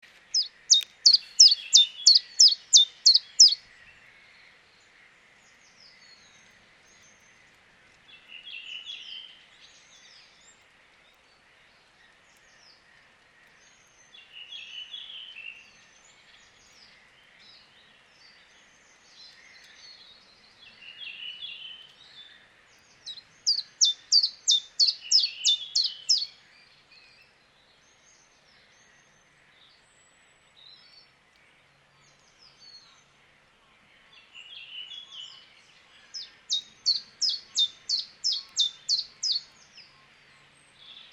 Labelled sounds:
Common Chiffchaff (Phylloscopus collybita)
- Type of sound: song
- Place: Fysingen, Uppland, Sweden
- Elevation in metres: 0
- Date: 2015-04-24 00:00
- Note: SNR 53dB(ISO/ITU) Obs på Artportalen